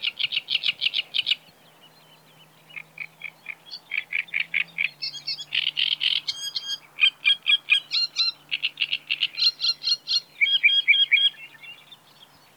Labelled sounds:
Great Reed Warbler (Acrocephalus arundinaceus)
- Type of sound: song
- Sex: male
- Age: adult
- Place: Gmina Stary Sącz (near Stary Sącz), nowosądecki, Małopolskie, Poland
- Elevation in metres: 300
- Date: 2021-06-22 09:30